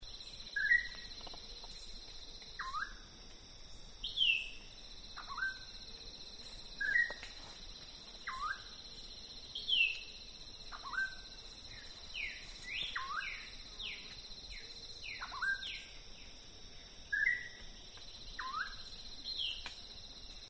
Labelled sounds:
Rosy Thrush-tanager (Rhodinocichla rosea)
- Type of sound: song
- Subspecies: harterti
- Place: Laguna Tabacal, Colombia
- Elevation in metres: 1380
- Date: 2013-02-08 10:00